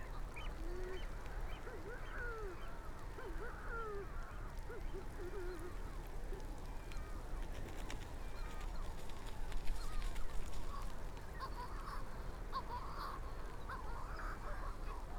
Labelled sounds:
Manx Shearwater (Puffinus puffinus)
- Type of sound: call